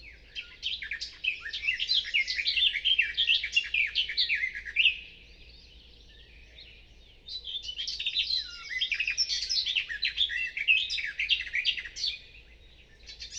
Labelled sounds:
Garden Warbler (Sylvia borin)
- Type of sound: song